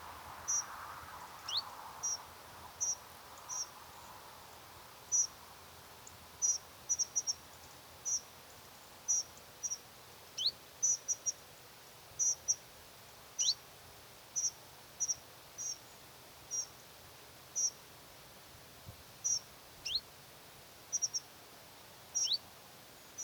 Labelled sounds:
Dunnock (Prunella modularis)
- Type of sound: call
- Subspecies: euxina
- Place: Çatalağıl Köyü, Nilüfer, Bursa, Turkey
- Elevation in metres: 0
- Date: 2015-12-03 09:30
- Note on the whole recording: Recorded using Nokia Lumia 635 with Audio Recorder HiFi app. Track edited using Audacity: high-pass filter, amplification, and some trimming of background automobile noises. Recording of a single Dunnock, calling from a scrubby shrub alongside a dirt road near Lake Uluabat. Bird was perched near the top of the shrub, calling naturally. Common chiffchaff can be heard in the background, closer to the microphone than the dunnock